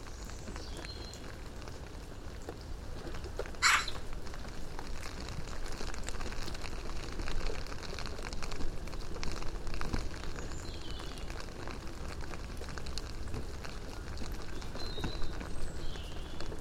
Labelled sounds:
Eurasian Magpie (Pica pica)